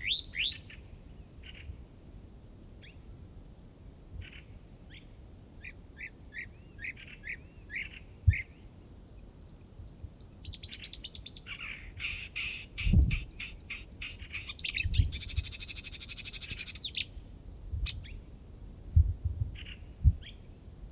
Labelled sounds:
Marsh Warbler (Acrocephalus palustris)
- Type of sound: song